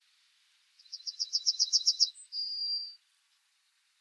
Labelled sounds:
Yellowhammer (Emberiza citrinella)
- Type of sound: song
- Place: Wycombe District (near Bledlow Ridge), Buckinghamshire, England, United Kingdom
- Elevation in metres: 160
- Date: 2014-06-01 17:00